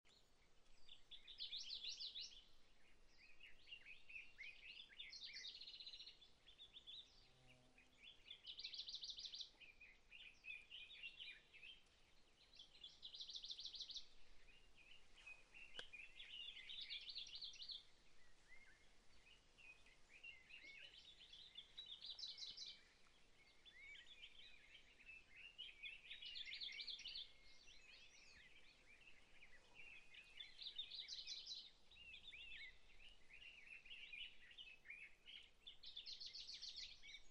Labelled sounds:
Grey-crowned Warbler (Phylloscopus tephrocephalus)
- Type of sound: song
- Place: Guangyuan Shi, Sichuan Sheng, China
- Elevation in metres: 1400
- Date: 2016-05-31 10:00